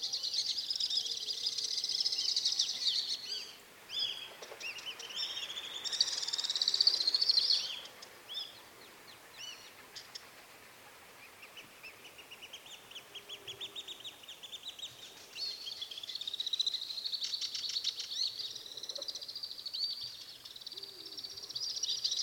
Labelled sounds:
Alpine Swift (Tachymarptis melba)
- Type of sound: flight call